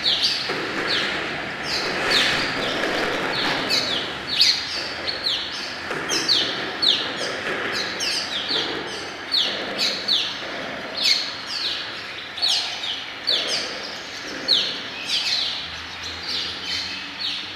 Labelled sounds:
Cave Swallow (Petrochelidon fulva)